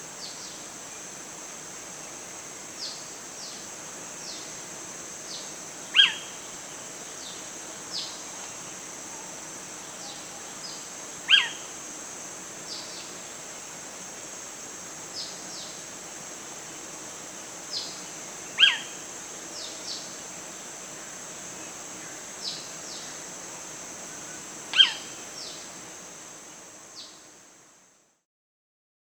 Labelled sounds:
Hooded Pitta (Pitta sordida)
- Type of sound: alarm call